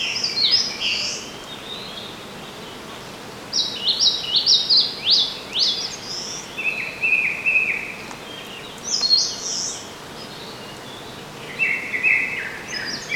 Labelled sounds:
Eastern Crowned Warbler (Phylloscopus coronatus)
- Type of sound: song